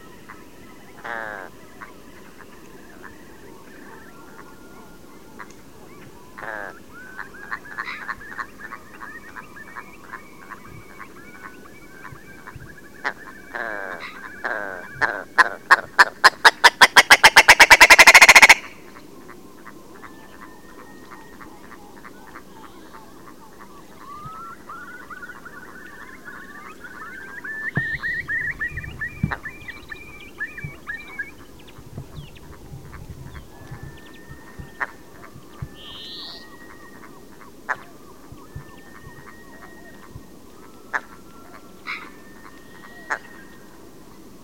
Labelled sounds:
Willow Ptarmigan (Lagopus lagopus)
- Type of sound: song